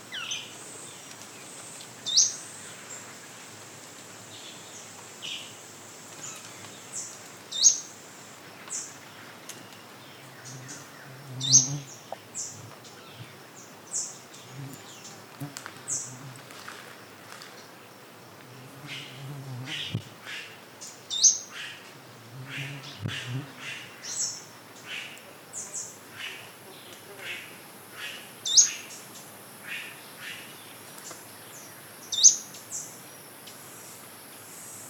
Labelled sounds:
Plain Xenops (Xenops minutus)
- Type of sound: call